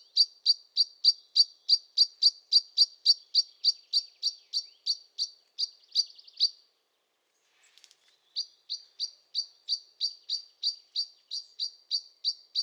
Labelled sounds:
European Pied Flycatcher (Ficedula hypoleuca)